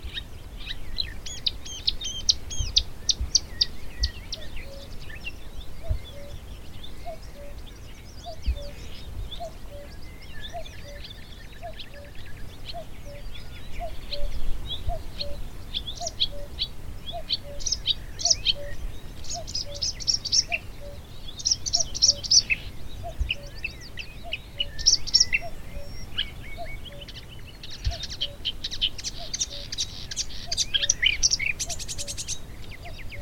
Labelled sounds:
Marsh Warbler (Acrocephalus palustris)
- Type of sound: song
- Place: Egmond-Binnen, Bergen, Noord-Holland, Netherlands
- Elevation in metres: 10
- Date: 2018-05-20 06:15